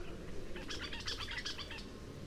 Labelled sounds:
Dark-capped Bulbul (Pycnonotus tricolor)
- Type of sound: aberrant, subsong
- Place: Soi Safari Lodge, Lake Baringo, Baringo County, Kenya
- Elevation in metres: 1000
- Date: 2022-11-13 10:00